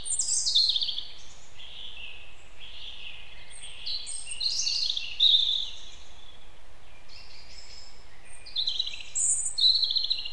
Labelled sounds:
European Robin (Erithacus rubecula)
- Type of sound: song